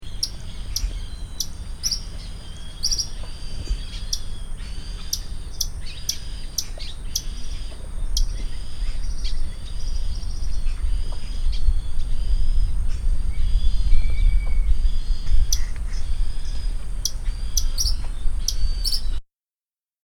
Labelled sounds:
Common Tody-Flycatcher (Todirostrum cinereum)
- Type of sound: call, song
- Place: Minatitlan, refineria de SAnta Alejandrina, Veracruz, Mexico
- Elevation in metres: 10
- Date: 2010-12-08